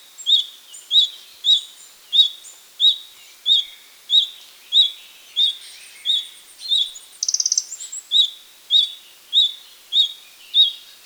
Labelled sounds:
Red-breasted Flycatcher (Ficedula parva)
- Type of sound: call